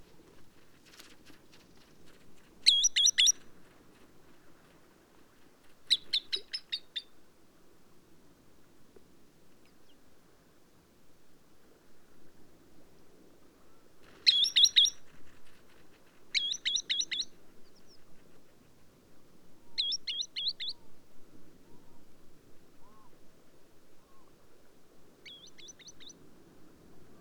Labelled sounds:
Green Sandpiper (Tringa ochropus)
- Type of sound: flight call
- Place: Bayankhongorijn Khukh Nuur, Mongolia
- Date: 2013-06-01